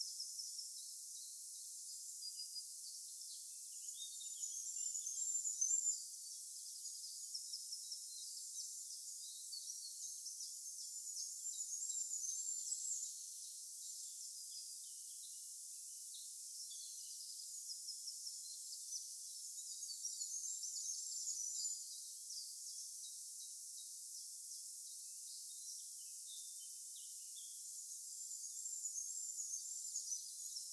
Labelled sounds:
Goldcrest (Regulus regulus)
- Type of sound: song